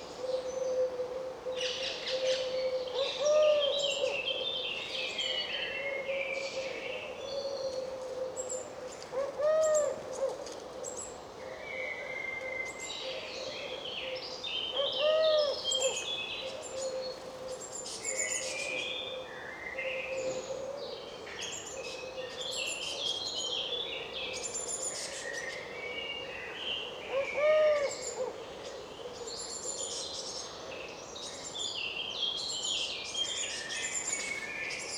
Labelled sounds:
Eurasian Collared Dove (Streptopelia decaocto)